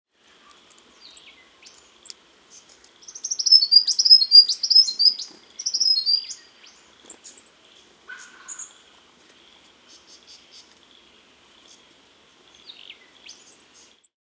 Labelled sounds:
Eastern Spinebill (Acanthorhynchus tenuirostris)
- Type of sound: song
- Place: Bulli Tops, New South Wales, Australia
- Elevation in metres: 380
- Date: 2019-08-05 08:30